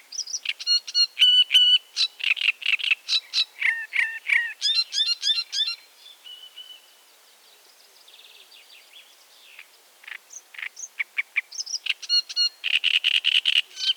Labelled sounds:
Great Reed Warbler (Acrocephalus arundinaceus)
- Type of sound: song